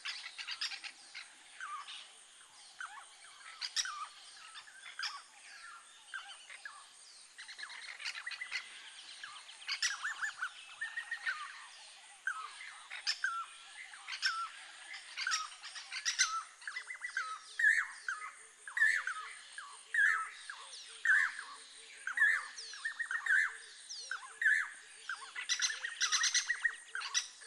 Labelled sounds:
Levaillant's Cuckoo (Clamator levaillantii)
- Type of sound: call